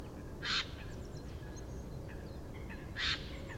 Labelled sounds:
Eurasian Jay (Garrulus glandarius)
- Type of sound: call
- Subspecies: glandarius
- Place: Gampelen, Erlach, Bern, Switzerland
- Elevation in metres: 440
- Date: 2017-02-10 10:30